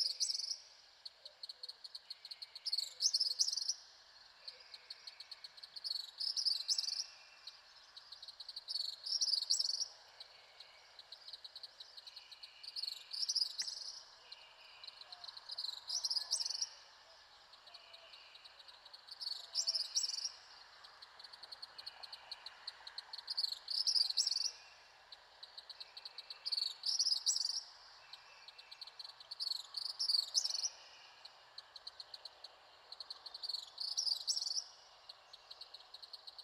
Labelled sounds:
Tropical Kingbird (Tyrannus melancholicus)
- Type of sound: song